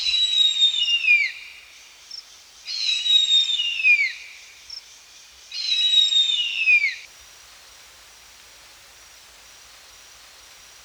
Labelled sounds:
Harpy Eagle (Harpia harpyja)
- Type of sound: song